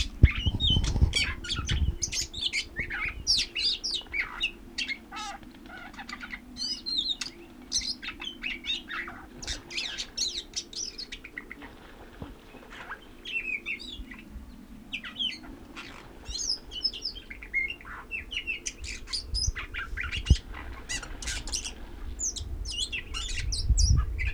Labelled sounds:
Mocking Cliff Chat (Thamnolaea cinnamomeiventris)
- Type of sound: call
- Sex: male
- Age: adult
- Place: Holhoek lodge area, Paul Roux, Free State, South Africa
- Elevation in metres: 1700
- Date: 2023-04-19 16:30